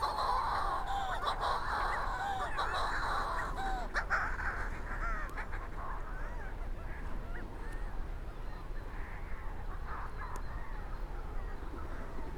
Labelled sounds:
Manx Shearwater (Puffinus puffinus)